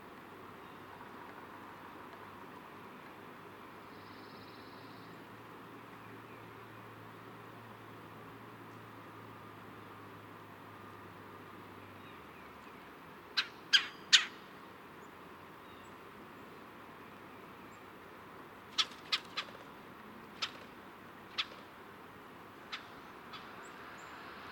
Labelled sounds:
Red-bellied Woodpecker (Melanerpes carolinus)
- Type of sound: call